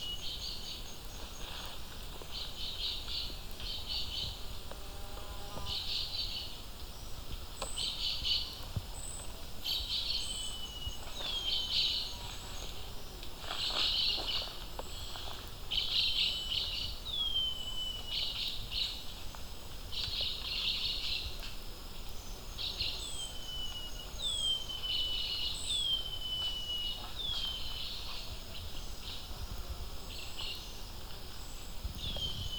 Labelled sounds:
Brown-headed Greenlet (Hylophilus brunneiceps)
- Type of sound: song